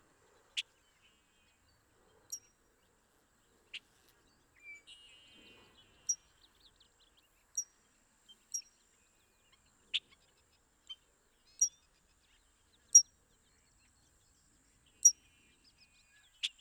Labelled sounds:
Red-winged Blackbird (Agelaius phoeniceus)
- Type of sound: call
- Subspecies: gubernator
- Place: Texcoco Municipality, Estado de México, Mexico
- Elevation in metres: 2200
- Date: 2019-07-19 10:30